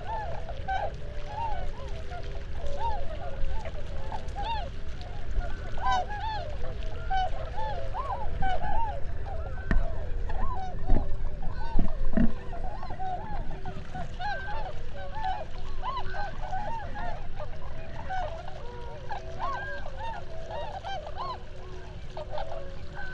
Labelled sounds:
Tundra Swan (Cygnus columbianus)
- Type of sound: call